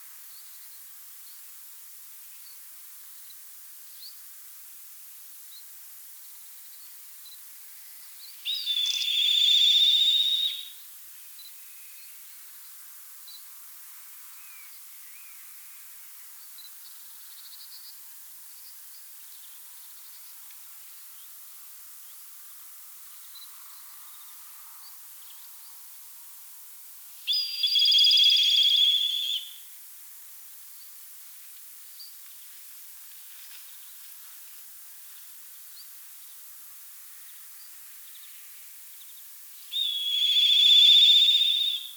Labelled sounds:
Black Kite (Milvus migrans)